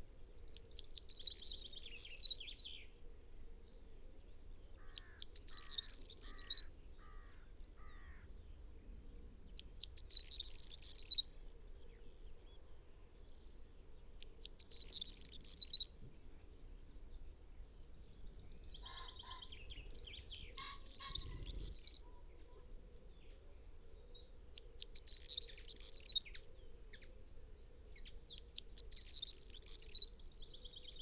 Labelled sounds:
Corn Bunting (Emberiza calandra)
- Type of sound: song